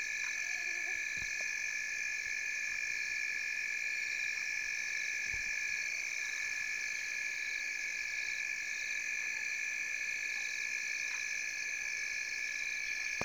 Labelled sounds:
African mole cricket (Gryllotalpa africana)
- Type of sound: calling song